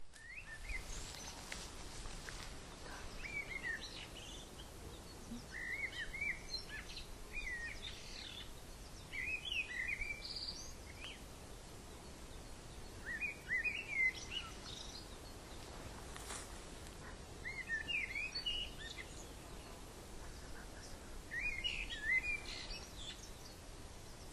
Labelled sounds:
Common Blackbird (Turdus merula)
- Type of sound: song
- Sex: male
- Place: Santeramo in Colle, Province of Bari, Apulia, Italy
- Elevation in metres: 420
- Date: 2013-05-05 17:56